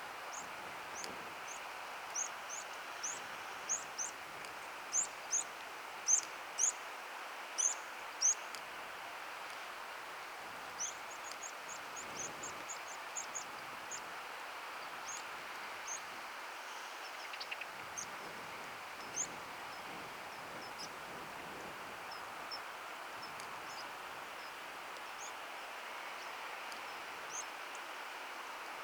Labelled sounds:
European Rock Pipit (Anthus petrosus)
- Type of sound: flight call
- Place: Ushant Airport (near Ushant), Finistere, Brittany, France
- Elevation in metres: 40
- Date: 2021-11-09 09:00